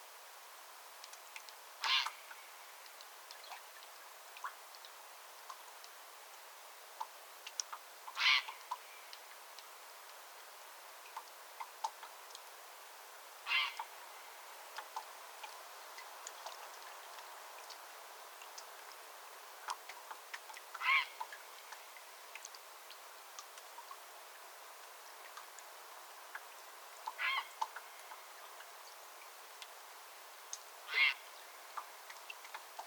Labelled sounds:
Grey Heron (Ardea cinerea)
- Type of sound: nocturnal flight call